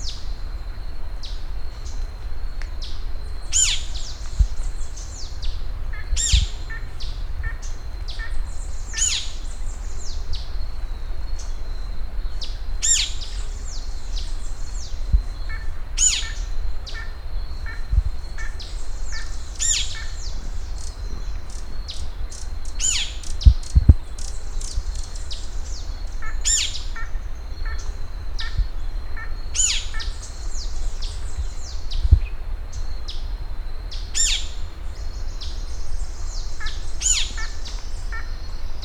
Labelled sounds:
Black-throated Grosbeak (Saltator fuliginosus)
- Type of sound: call